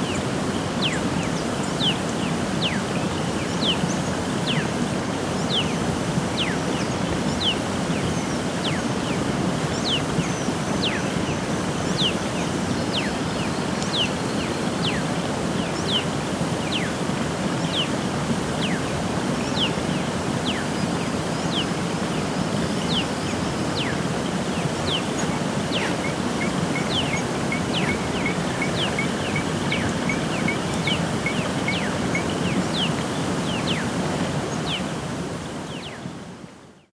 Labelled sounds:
Black-chested Mountain Tanager (Cnemathraupis eximia)
- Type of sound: dawn song